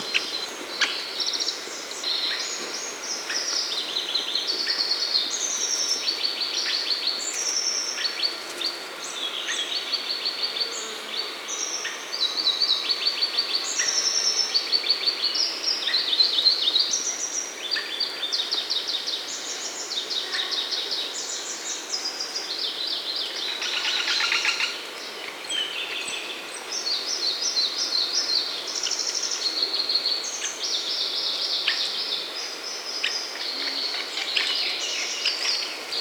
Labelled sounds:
White-backed Woodpecker (Dendrocopos leucotos)
- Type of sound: call
- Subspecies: uralensis
- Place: Road to Teplie Ozera, Irkutsk Oblast, Russian Federation
- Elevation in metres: 480
- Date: 2019-06-20 05:00